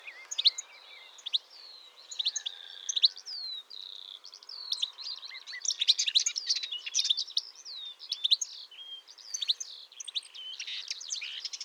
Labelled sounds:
European Goldfinch (Carduelis carduelis)
- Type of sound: flight call
- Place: Chavenay, Yvelines, Île-de-France, France
- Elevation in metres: 130
- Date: 2020-05-08 09:00